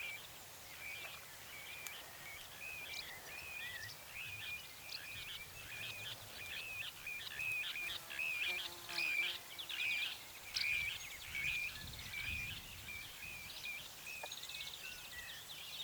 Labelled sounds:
Little Ringed Plover (Charadrius dubius)
- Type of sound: display flight